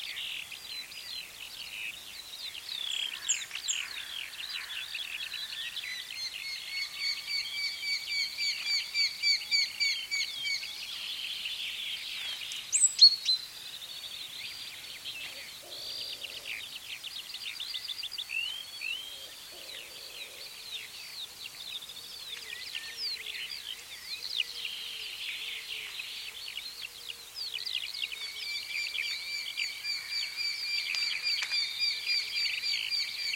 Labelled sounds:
Eurasian Hobby (Falco subbuteo)
- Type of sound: song